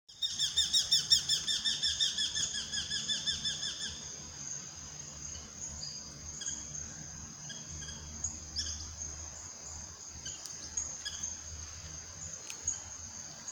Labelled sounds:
Bat Falcon (Falco rufigularis)
- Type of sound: song
- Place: El Valle de Antón, Coclé Province, Panama
- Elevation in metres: 600
- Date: 2020-11-10 18:04